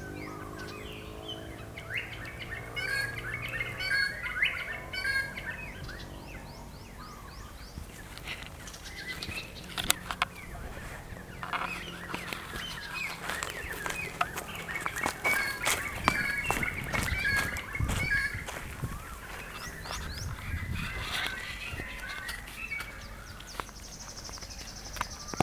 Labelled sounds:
Greater Racket-tailed Drongo (Dicrurus paradiseus)
- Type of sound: song